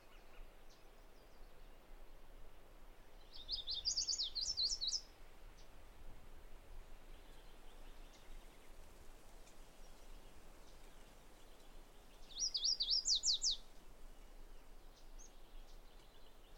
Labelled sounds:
American Yellow Warbler (Setophaga aestiva)
- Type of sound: song
- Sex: male
- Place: Waterton Lakes National Park, Alberta, Canada
- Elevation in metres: 1300
- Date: 2016-07-05 07:00
- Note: Minor wind noise